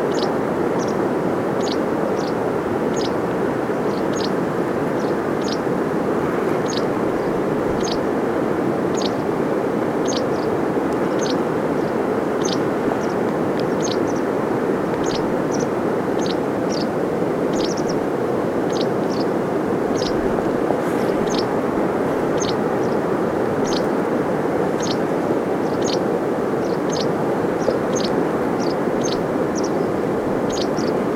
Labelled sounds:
White Wagtail (Motacilla alba)
- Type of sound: call